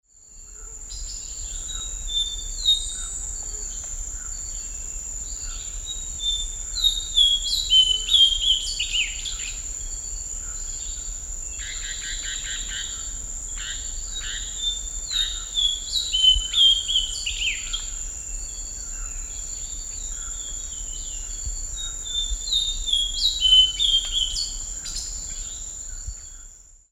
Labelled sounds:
Blue-black Grosbeak (Cyanoloxia cyanoides)
- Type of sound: call, song
- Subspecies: cyanoides
- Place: Esmeraldas: Gualpi de Ónzole, Río Ónzole, Ecuador
- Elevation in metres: 60
- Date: 1999-08-18